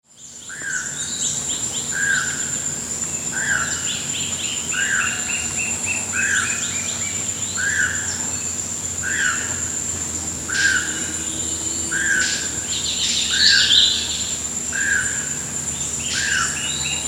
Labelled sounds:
Choco Toucan (Ramphastos brevis)
- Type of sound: song
- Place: Esmeraldas: 23 road km NNW Alto Tambo, 2 km N main road, Ecuador
- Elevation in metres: 250
- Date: 2002-02-15 8:45